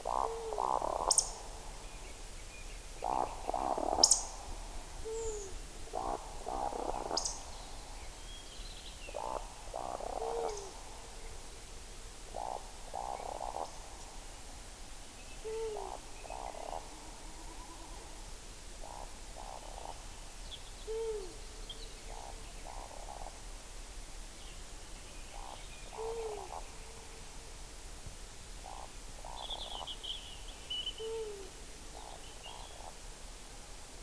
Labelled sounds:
Eurasian Woodcock (Scolopax rusticola)
- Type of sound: song